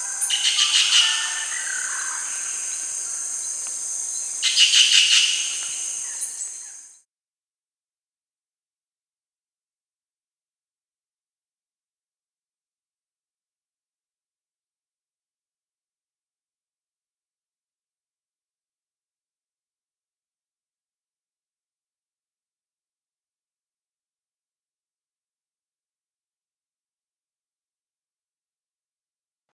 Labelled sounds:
Short-tailed Parrot (Graydidascalus brachyurus)
- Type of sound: call